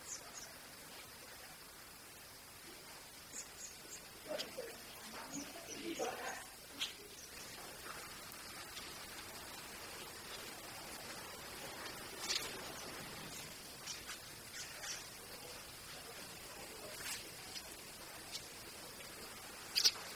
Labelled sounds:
Plume-toed Swiftlet (Collocalia affinis)
- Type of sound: call
- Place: Rafflesia Information Centre, Crocker Range, Sabah, Borneo, Malaysia
- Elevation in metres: 1400
- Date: 2015-04-06 12:00